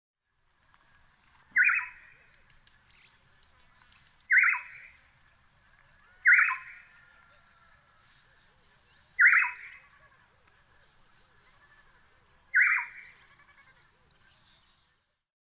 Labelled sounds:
Yellow-crowned Gonolek (Laniarius barbarus)
- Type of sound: song
- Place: Bawku West, Upper East Region, Ghana
- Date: 2022-03-14 06:00